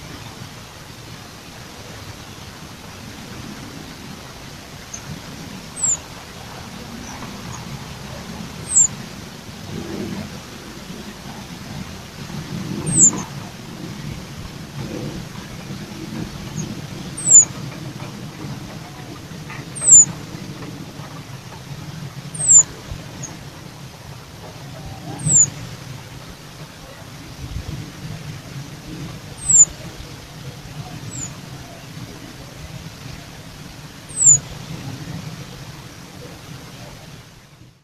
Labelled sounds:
Cirl Bunting (Emberiza cirlus)
- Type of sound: call